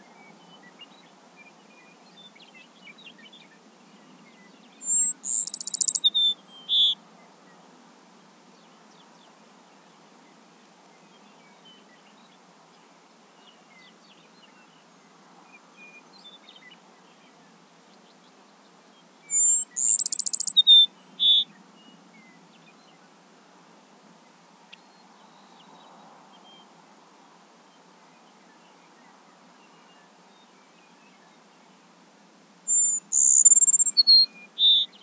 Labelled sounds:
Cassin's Sparrow (Peucaea cassinii)
- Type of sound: song